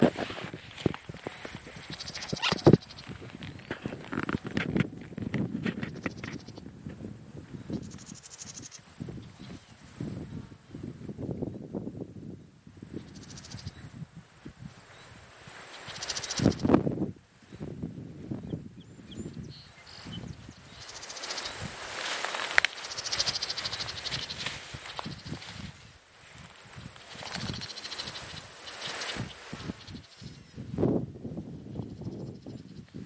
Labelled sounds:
House Wren (Troglodytes aedon)
- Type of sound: call
- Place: Douro-Dummer (near Warsaw), Peterborough County, Ontario, Canada
- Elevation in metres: 220
- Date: 2016-08-05 10:30